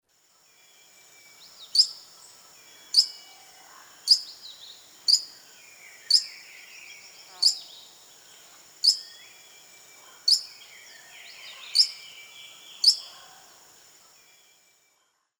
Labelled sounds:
Black-capped Pygmy Tyrant (Myiornis atricapillus)
- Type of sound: call, song, call or song
- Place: Esmeraldas: Palma Real, Río Santiago, Ecuador
- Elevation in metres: 100